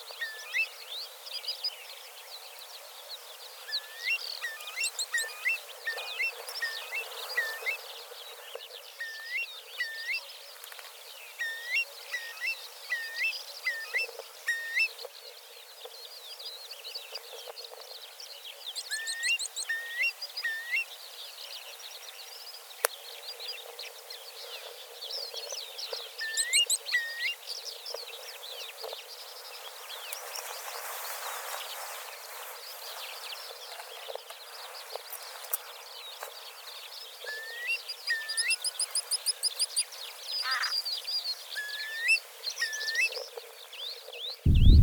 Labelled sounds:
Eurasian Curlew (Numenius arquata)
- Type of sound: call